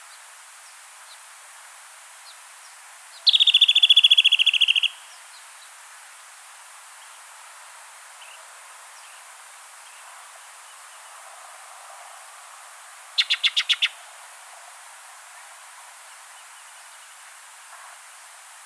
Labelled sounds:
Yellow-breasted Chat (Icteria virens)
- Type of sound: call, song
- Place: Lower San Antonio Canyon, San Bernardino County, California, United States
- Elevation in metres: 750
- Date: 2021-06-19 08:55